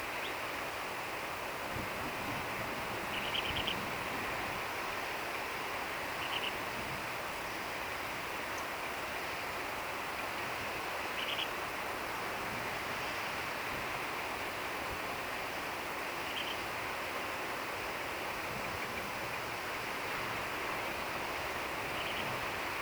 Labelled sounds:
Kentish Plover (Charadrius alexandrinus)
- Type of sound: call, song
- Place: Arrondissement d'Arles (near Arles), Bouches-du-Rhone, Provence-Alpes-Côte d'Azur, France
- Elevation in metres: 0
- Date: 2022-04-08 05:00